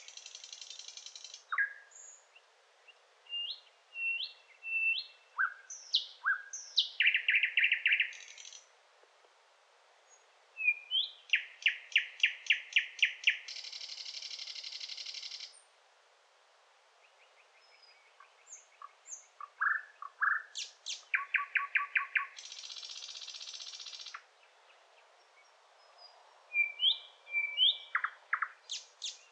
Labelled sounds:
Thrush Nightingale (Luscinia luscinia)
- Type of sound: song